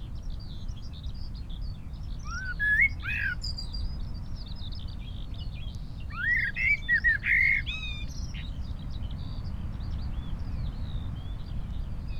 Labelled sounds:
Common Blackbird (Turdus merula)
- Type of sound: song